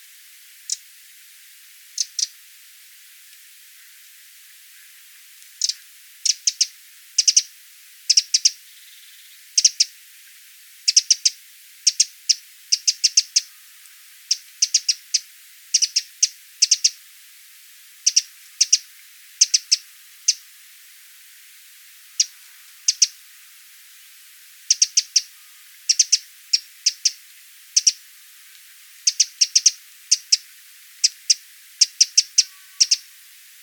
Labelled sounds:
Eurasian Wren (Troglodytes troglodytes)